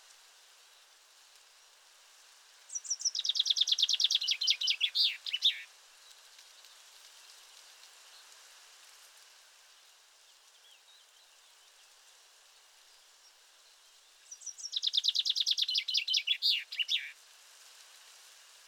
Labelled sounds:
Common Chaffinch (Fringilla coelebs)
- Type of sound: song